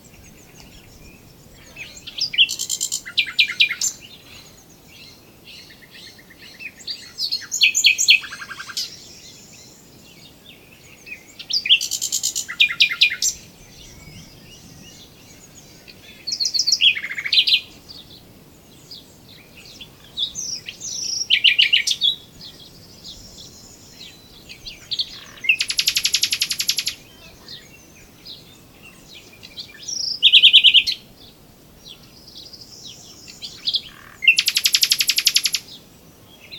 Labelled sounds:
Common Nightingale (Luscinia megarhynchos)
- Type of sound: song